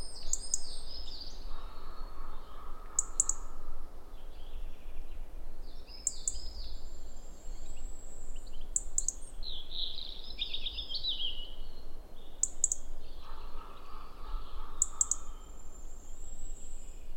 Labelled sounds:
European Robin (Erithacus rubecula)
- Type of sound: alarm call